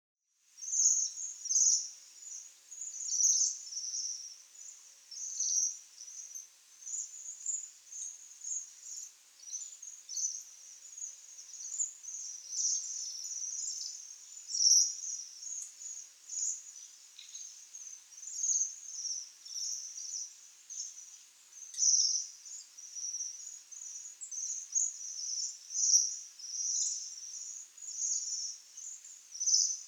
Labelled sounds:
Bohemian Waxwing (Bombycilla garrulus)
- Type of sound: song
- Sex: female, male
- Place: Furnes, Hosbjor, county of Hedmark, Norway
- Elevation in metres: 420
- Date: 2013-11-02 16:30